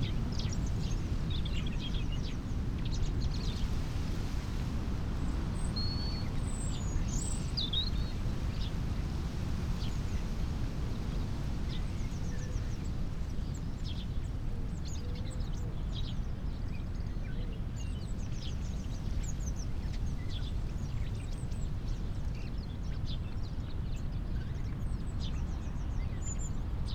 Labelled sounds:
European Robin (Erithacus rubecula)
- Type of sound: song